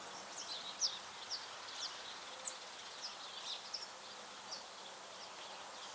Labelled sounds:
Western Yellow Wagtail (Motacilla flava)
- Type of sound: call, flight call
- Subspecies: thunbergi
- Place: Leucate, Aude, Languedoc-Roussillon, France
- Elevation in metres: 40
- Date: 2021-05-13 08:00